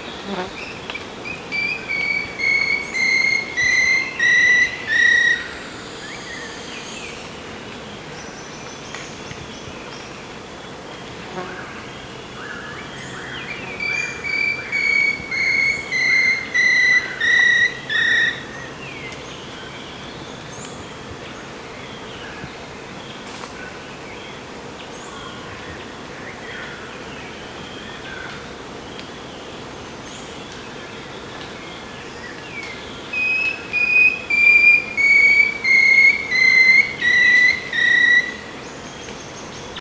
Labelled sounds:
Long-tailed Woodcreeper (Deconychura longicauda)
- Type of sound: song